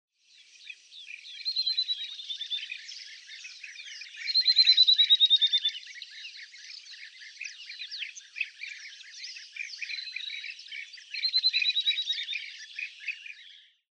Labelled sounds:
Spectacled Weaver (Ploceus ocularis)
- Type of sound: song
- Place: Cheetah Inn area, Hoedspruit, Limpopo, South Africa
- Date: 2013-02-11 08:00